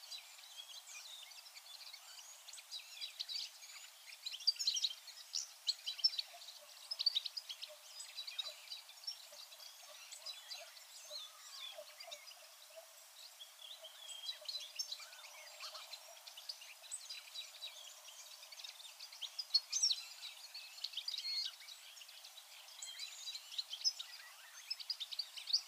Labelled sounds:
Redwing (Turdus iliacus)